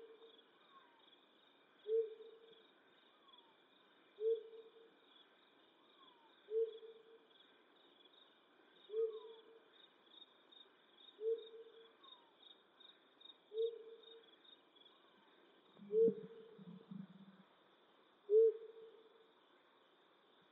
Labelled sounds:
Flammulated Owl (Psiloscops flammeolus)
- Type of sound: song